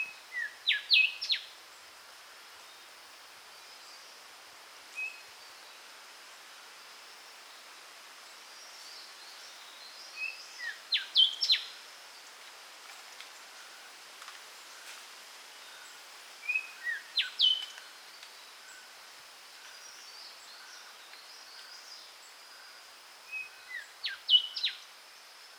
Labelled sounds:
Bornean Whistler (Pachycephala hypoxantha)
- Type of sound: song
- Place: Sabah (near Ranau), Bahagian Pantai Barat, Sabah, Malaysia
- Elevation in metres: 1600
- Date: 2023-03-25 11:07